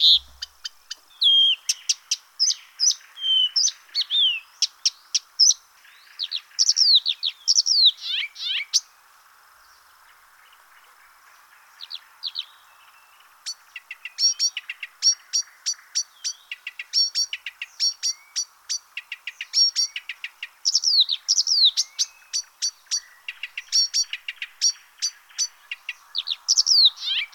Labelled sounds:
Blyth's Reed Warbler (Acrocephalus dumetorum)